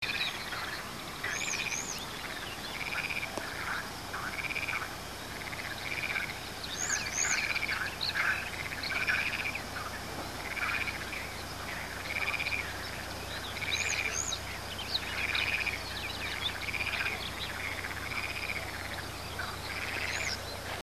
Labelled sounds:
Western Yellow Wagtail (Motacilla flava)
- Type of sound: song
- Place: Donões, Montalegre, Vila Real, Portugal
- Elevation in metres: 950
- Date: 2015-05-30 08:00